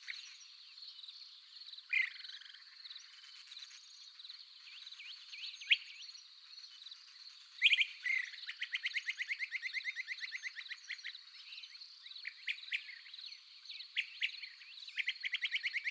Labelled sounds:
Brown-crested Flycatcher (Myiarchus tyrannulus)
- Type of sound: call